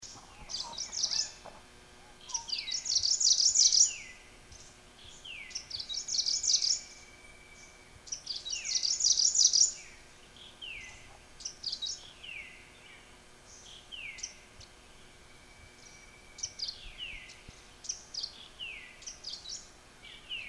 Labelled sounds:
Grey-breasted Prinia (Prinia hodgsonii)
- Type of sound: call, song
- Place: Sorng Rokavorn Community Forest, Oddar Meanchey Province, Cambodia
- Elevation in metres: 60
- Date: 2010-11-23 10:15